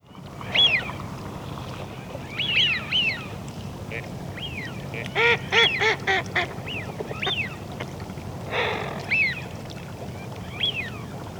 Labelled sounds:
Eurasian Wigeon (Mareca penelope)
- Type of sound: call
- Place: Göksu deltası, Turkey
- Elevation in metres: 0
- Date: 2020-12-20 15:30
- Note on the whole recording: High-pass filtered (250Hz, 6dB). r-05 + me66